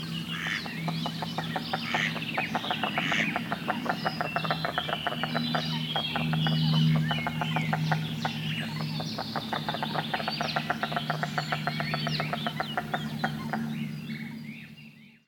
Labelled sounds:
Common Merganser (Mergus merganser)
- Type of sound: call
- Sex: female
- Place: Estavayer, La Broye, Fribourg, Switzerland
- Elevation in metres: 460
- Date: 2021-05-14 10:00
- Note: group of 3 birds